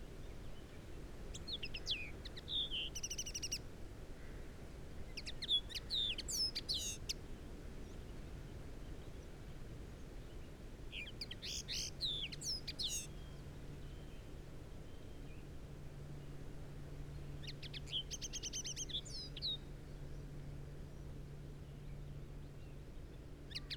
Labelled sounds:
Common Linnet (Linaria cannabina)
- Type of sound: song